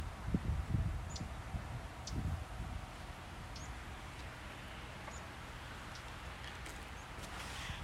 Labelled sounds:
Dusky Warbler (Phylloscopus fuscatus)
- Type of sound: call
- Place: Malmö, Malmö Municipality, Skåne County, Sweden
- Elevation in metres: 0
- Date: 2021-10-02 12:30